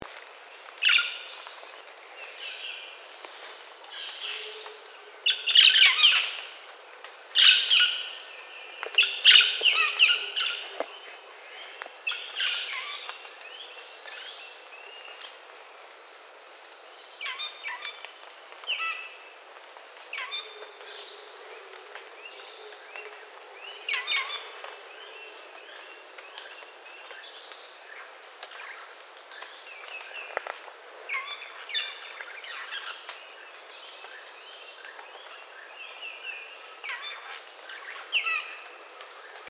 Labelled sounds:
Brown-hooded Parrot (Pyrilia haematotis)
- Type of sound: call
- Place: Pipeline Road, Colon, Panama
- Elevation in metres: 50
- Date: 2009-03-19 07:30
- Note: calls from perched birds